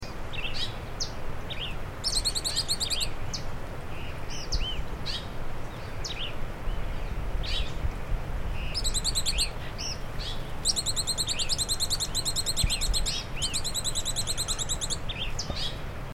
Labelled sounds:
Plain-mantled Tit-Spinetail (Leptasthenura aegithaloides)
- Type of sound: call
- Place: PN Lago Puelo, Chubut, Argentina
- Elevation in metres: 190
- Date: 2012-02-23 07:00